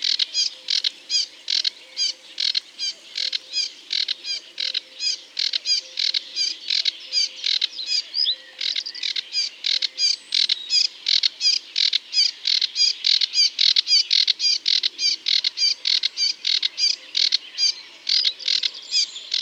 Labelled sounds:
Sedge Warbler (Acrocephalus schoenobaenus)
- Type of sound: song